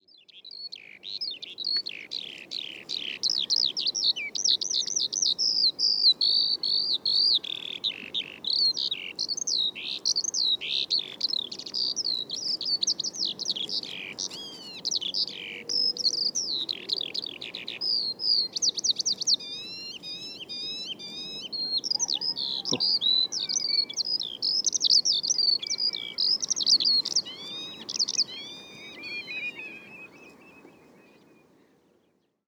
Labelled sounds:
Eurasian Skylark (Alauda arvensis)
- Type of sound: song
- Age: adult
- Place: Arrondissement des Sables-d'Olonne (near Notre-Dame-de-Monts), Vendée, Pays de la Loire, Lim42, le Pré Colas, France
- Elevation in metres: 0
- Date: 2023-04-18 09:35